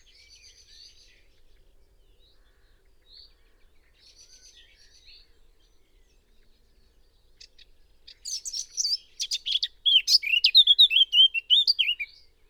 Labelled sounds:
Eurasian Blackcap (Sylvia atricapilla)
- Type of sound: song